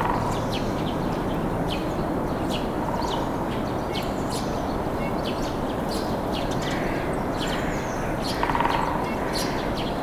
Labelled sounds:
Eurasian Tree Sparrow (Passer montanus)